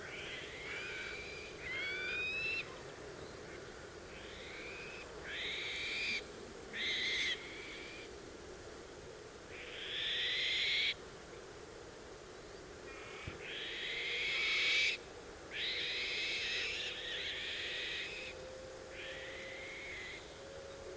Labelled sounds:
Black-winged Kite (Elanus caeruleus)
- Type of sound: begging call
- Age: nestling
- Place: Saint-Savinien, Charente-Maritime, Nouvelle-Aquitaine, France
- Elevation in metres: 0
- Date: 2020-08-19 09:30
- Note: 4 poussins à l'envol